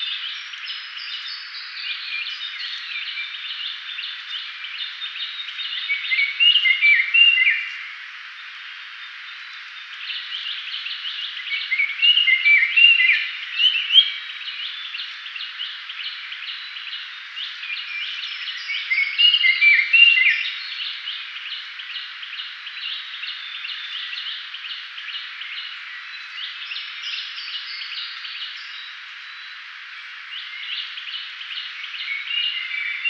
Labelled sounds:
Dapple-throat (Arcanator orostruthus)
- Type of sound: song